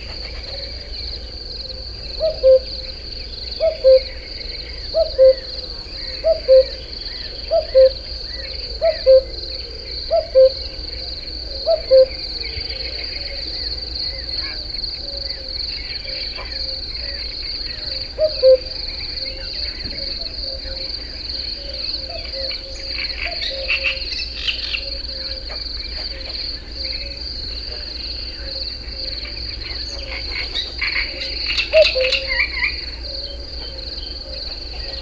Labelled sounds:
Common Cuckoo (Cuculus canorus)
- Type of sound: call